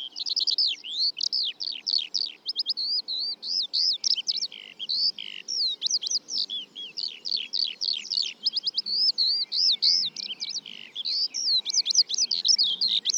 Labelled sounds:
Eurasian Skylark (Alauda arvensis)
- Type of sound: song